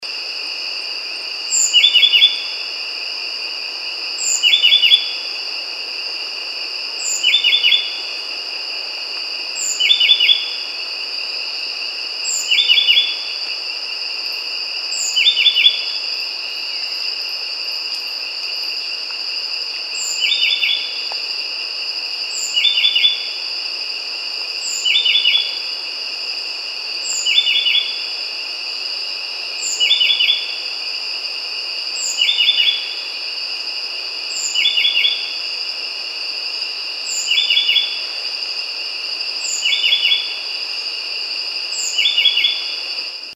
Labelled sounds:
White-breasted Wood Wren (Henicorhina leucosticta)
- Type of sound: song
- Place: Suriname Brownsberg, Suriname
- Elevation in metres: 460
- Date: 2011-03-16 08:50